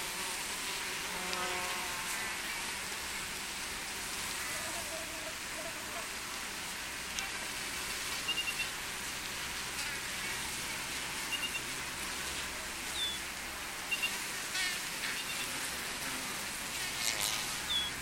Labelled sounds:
Corsican Finch (Carduelis corsicana)
- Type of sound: call